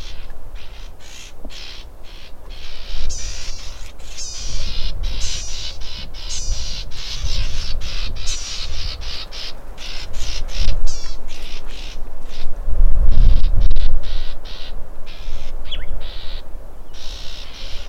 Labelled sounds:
Grey Vireo (Vireo vicinior)
- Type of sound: call, song
- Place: Rabbit Valley, Mesa Co., Colorado, United States
- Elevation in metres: 1400
- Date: 2014-05-08 11:48
- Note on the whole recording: Angry scolds from bird chasing out a Western Scrub-Jay from its presumed territory. 2 Blue-gray Gnatcatchers also in the chase. Brief song snippets toward the end. Wind noise below 100 Hz filtered